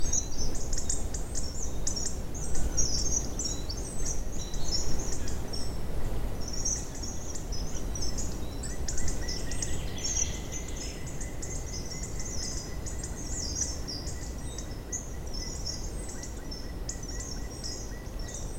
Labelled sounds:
Hawfinch (Coccothraustes coccothraustes)
- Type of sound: call
- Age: adult
- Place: Gmina Izabelin, Kampinos national park, Poland
- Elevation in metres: 100
- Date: 2019-03-11 08:00
- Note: 30-40 ind.- migrating